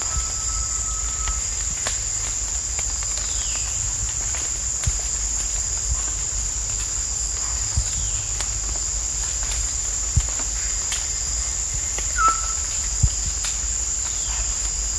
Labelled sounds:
Rusty-belted Tapaculo (Liosceles thoracicus)
- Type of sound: song